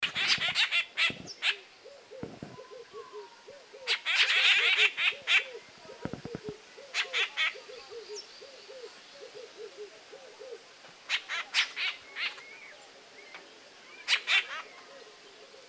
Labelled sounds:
Yellow-throated Leaflove (Atimastillas flavicollis)
- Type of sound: song
- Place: Nature's Prime Island, Lake Bunyonyi, Kigezi District, Uganda
- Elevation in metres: 1965
- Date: 2010-06-30 19:39
- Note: three birds; probably this location